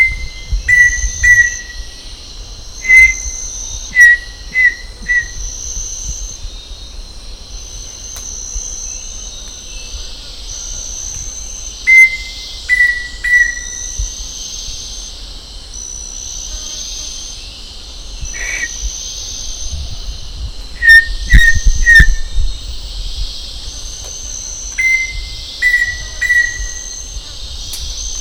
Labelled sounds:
Black-faced Antthrush (Formicarius analis)
- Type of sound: song